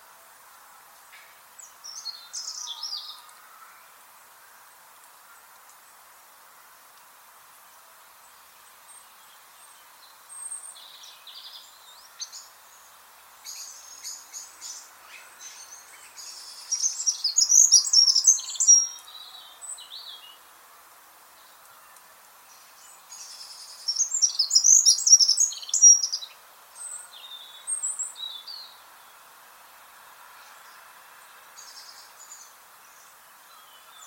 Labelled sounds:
Dunnock (Prunella modularis)
- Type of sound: song